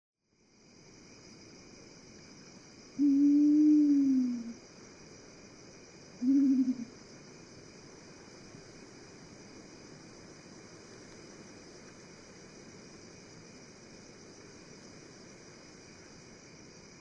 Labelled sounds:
Arabian Eagle-Owl (Bubo milesi)
- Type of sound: song
- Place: Khasur, Dhofar Governorate, Oman
- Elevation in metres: 260
- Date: 2023-01-25 19:30
- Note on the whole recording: Arabian Eagle Owl